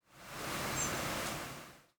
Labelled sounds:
European Robin (Erithacus rubecula)
- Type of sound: nocturnal flight call
- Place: Cordes-sur-Ciel, Tarn, Occitanie, France
- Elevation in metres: 280
- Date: 2023-03-12 23:35
- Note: High-pass filtered. r4r+ stereo clippy em272